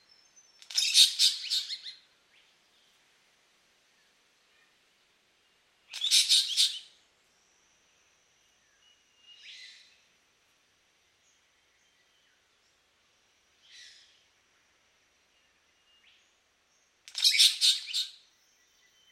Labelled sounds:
Tooth-billed Bowerbird (Scenopoeetes dentirostris)
- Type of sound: song